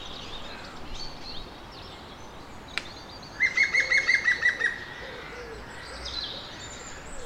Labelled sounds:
European Green Woodpecker (Picus viridis)
- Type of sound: call
- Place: Great Britain (near London), Greater London, England, United Kingdom
- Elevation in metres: 70
- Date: 2021-02-25 07:20